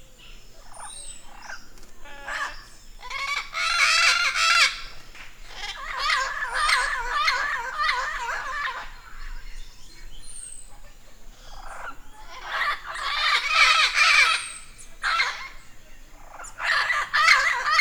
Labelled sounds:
Yellow-crowned Amazon (Amazona ochrocephala)
- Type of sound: song